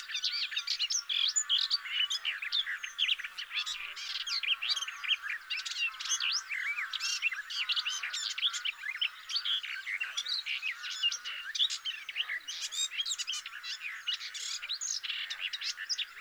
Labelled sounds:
Garden Warbler (Sylvia borin)
- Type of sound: song